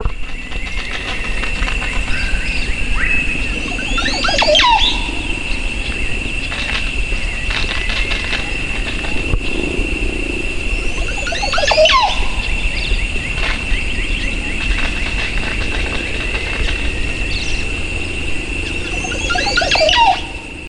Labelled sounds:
Montezuma Oropendola (Psarocolius montezuma)
- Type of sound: song
- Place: Maquenque lodge, Boca Tapada, Provincia de Heredia, Costa Rica
- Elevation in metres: 30
- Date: 2017-04-08 16:00
- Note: single bird displaying typical pendulum and calling